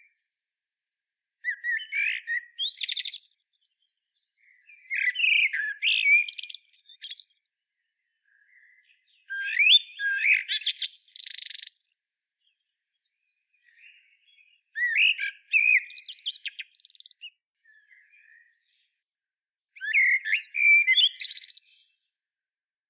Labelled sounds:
Common Blackbird (Turdus merula)
- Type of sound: song